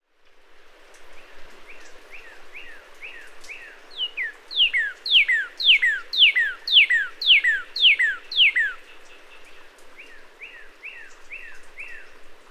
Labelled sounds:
Northern Cardinal (Cardinalis cardinalis)
- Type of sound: song
- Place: Sewanee, Franklin County, Tennessee, United States
- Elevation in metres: 580
- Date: 2008-05-04 17:37